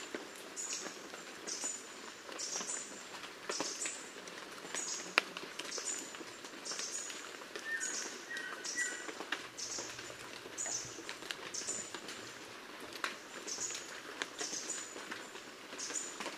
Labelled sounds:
White-bellied Antpitta (Grallaria hypoleuca)
- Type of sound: song